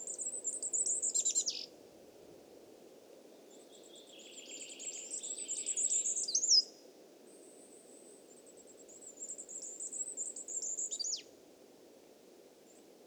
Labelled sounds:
Goldcrest (Regulus regulus)
- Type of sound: song